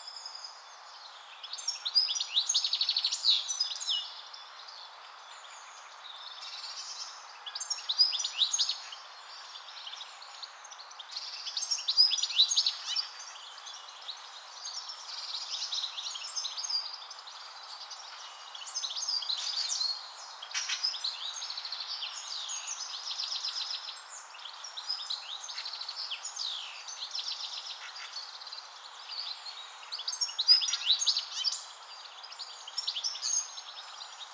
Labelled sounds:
European Goldfinch (Carduelis carduelis)
- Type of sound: song